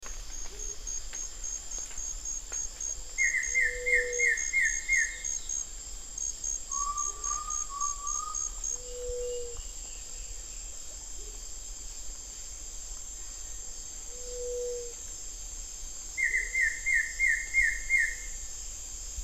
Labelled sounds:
Goeldi's Antbird (Percnostola goeldii)
- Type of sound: song
- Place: Machuhuasi Lake, Alto Madre de Dios, Peru
- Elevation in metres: 550
- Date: 2011-11-07 07:35